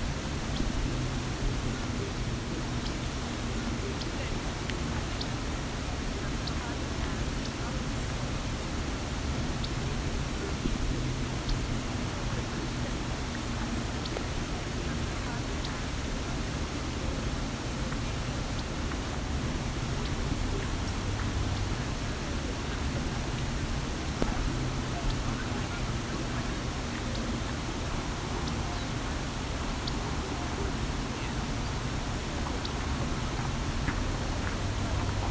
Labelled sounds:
American Grey Flycatcher (Empidonax wrightii)
- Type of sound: call